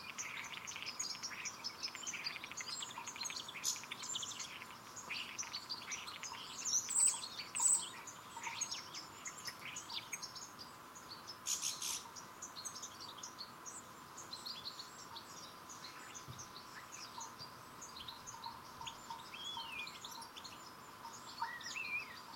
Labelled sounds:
Common Starling (Sturnus vulgaris)